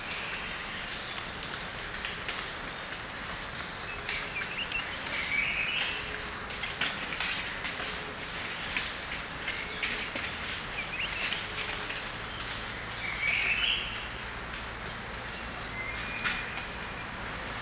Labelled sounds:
Black-crested Bulbul (Rubigula flaviventris)
- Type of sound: song